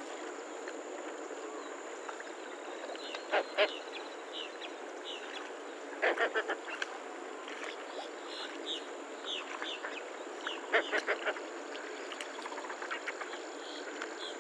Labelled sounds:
Roseate Spoonbill (Platalea ajaja)
- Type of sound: call